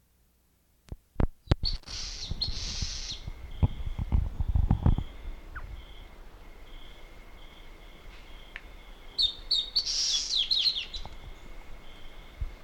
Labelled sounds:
Streak-headed Antbird (Drymophila striaticeps)
- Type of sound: song